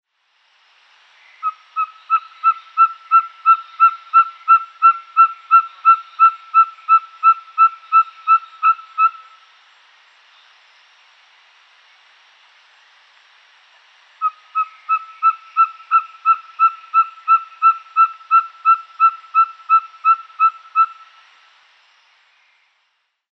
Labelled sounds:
Ferruginous Pygmy Owl (Glaucidium brasilianum)
- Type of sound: song
- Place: Argentina Puerto Peninsula, Misiones, Argentina
- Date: 1989-11-01